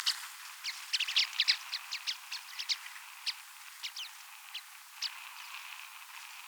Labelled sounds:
Blyth's Pipit (Anthus godlewskii)
- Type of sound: call, flight call
- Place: Baikal Ringing Station, Tankhoy, Irkutsk, Russian Federation
- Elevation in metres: 440
- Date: 2018-05-15 16:37
- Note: Volume increase and high pass filter used. At least call from eight birds resting, flew up. A total of 15 birds in the area. At ca. 0.4 sec a different call is heard - also a richard's pipit?